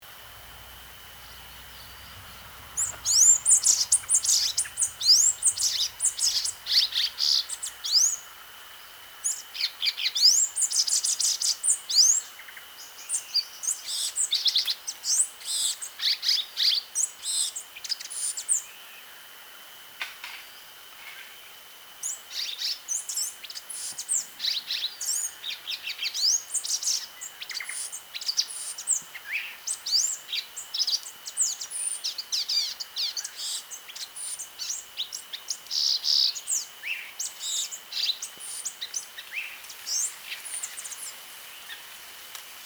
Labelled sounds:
Violaceous Euphonia (Euphonia violacea)
- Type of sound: song
- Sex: male
- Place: Reserva Ecológica de Guapi Açu (REGUA), RJ, Brazil
- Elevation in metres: 30
- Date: 2017-10-05 11:00
- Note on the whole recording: Male from about 20ft away in shrubby thicket, doing a number of imitations along with its own calls